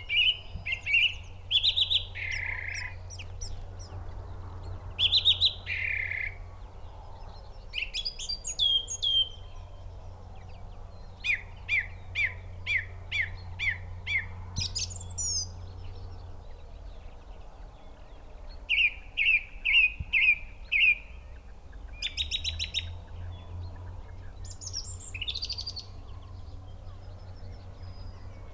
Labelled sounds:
Song Thrush (Turdus philomelos)
- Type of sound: song